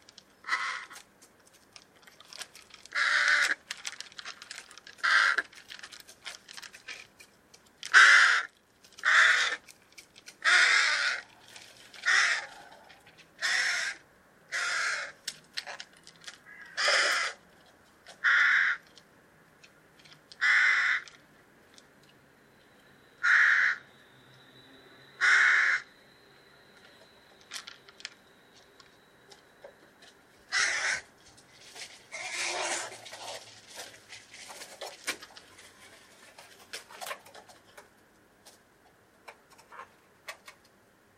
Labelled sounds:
Hooded Crow (Corvus cornix)